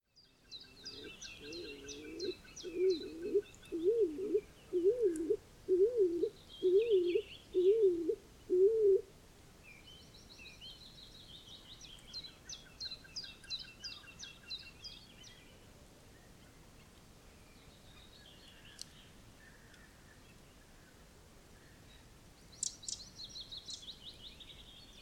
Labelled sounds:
Stock Dove (Columba oenas)
- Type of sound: song
- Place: Älgnäs, Skellefteå Municipality, Västerbottens län, Sweden
- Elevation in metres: 20
- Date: 2020-05-14 10:00